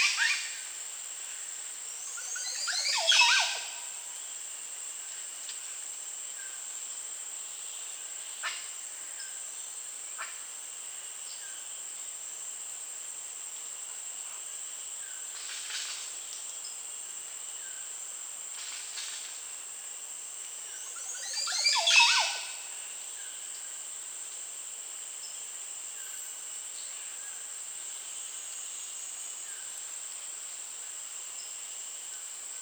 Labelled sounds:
Montezuma Oropendola (Psarocolius montezuma)
- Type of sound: song